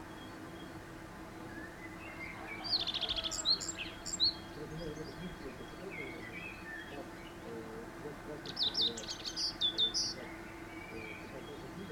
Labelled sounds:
Common Redstart (Phoenicurus phoenicurus)
- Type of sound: song